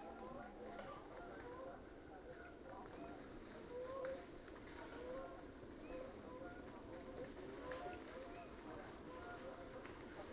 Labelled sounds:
Tawny Owl (Strix aluco)
- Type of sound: song